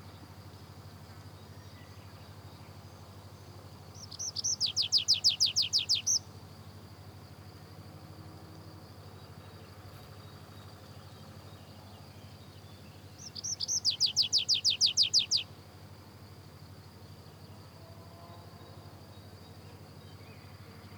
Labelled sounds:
Tree Pipit (Anthus trivialis)
- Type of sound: song